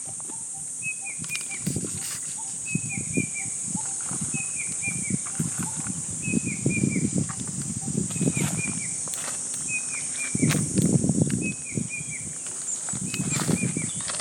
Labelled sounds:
Banded Bay Cuckoo (Cacomantis sonneratii)
- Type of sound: song, subsong
- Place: Dadra and Nagar Haveli Wildlife Sanctuary, India
- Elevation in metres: 60
- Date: 2022-04-30 09:00